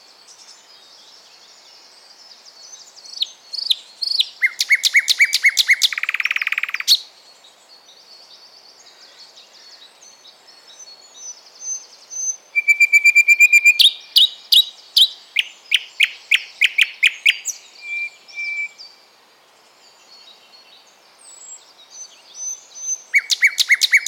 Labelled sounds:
Thrush Nightingale (Luscinia luscinia)
- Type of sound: song